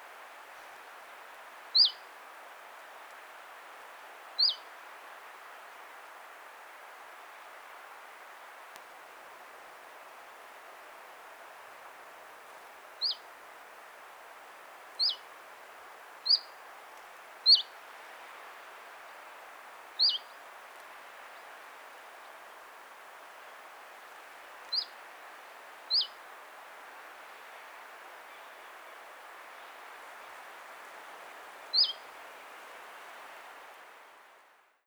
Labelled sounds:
Common Chiffchaff (Phylloscopus collybita)
- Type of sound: call